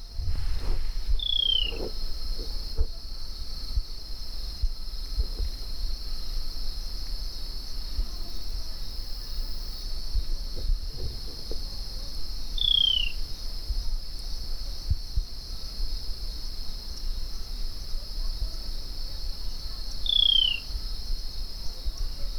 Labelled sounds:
Rufous-sided Crake (Laterallus melanophaius)
- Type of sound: call
- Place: Pinheiros, Espírito Santo, Brazil
- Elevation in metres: 140
- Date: 2019-09-25 20:30